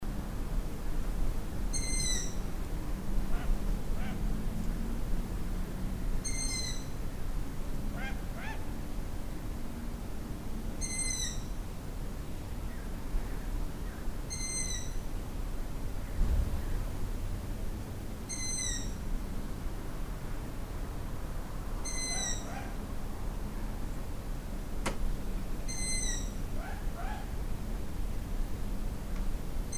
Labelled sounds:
Long-eared Owl (Asio otus)
- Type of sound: begging call, call, flight call
- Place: Castricum, Castricum, Noord-Holland, Netherlands
- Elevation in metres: 0
- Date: 2017-06-18 23:30